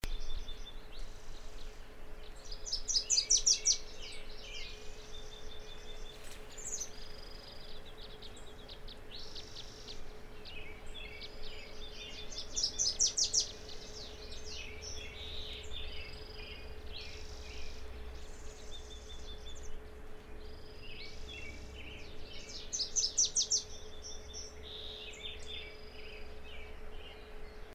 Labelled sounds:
Wilson's Warbler (Cardellina pusilla)